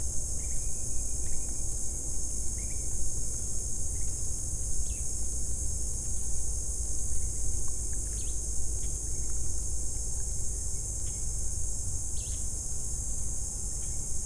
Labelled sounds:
Alder Flycatcher (Empidonax alnorum)
- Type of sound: call
- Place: 1 (near Elm Grove), Bossier Parish, Louisiana, United States
- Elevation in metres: 40
- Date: 2013-08-09 08:24
- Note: Same as XC215908. Examples of "reeooee" at 0:08 and 0:12 Fall migrants